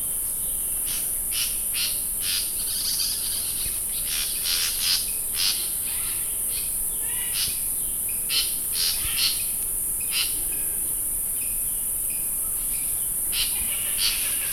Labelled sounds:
Solomons Monarch (Symposiachrus barbatus)